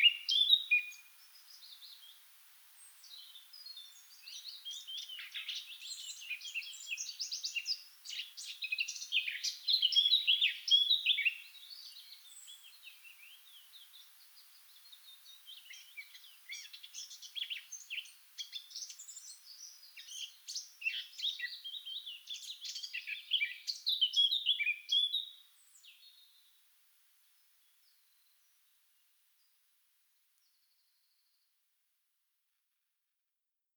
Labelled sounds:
Eurasian Blackcap (Sylvia atricapilla)